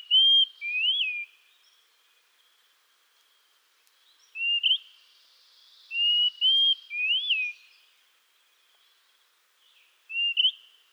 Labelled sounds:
Greater Pewee (Contopus pertinax)
- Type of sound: song